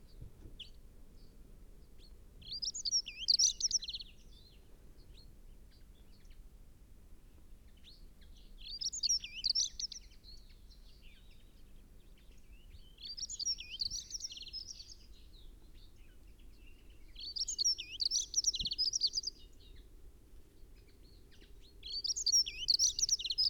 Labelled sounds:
Dunnock (Prunella modularis)
- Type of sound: song
- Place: Ryedale District (near West Lutton), North Yorkshire, England, United Kingdom
- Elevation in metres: 100
- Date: 2016-03-13 06:56